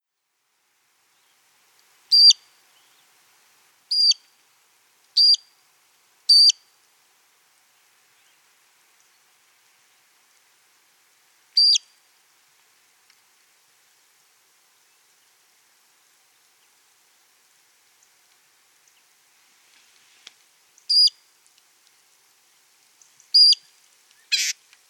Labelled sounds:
Great Grey Shrike (Lanius excubitor)
- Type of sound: song
- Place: Östhammar, Uppsala län, Sweden
- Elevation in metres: 10
- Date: 2017-04-16 16:00